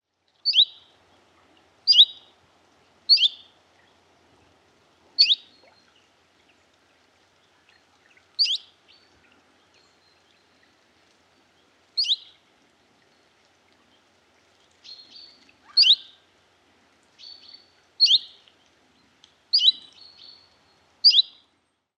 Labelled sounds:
Common Chiffchaff (Phylloscopus collybita)
- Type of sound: call
- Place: Bådahällan, Umeå Municipality, Västerbotten County, Sweden
- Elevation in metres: 0
- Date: 2023-04-27 08:00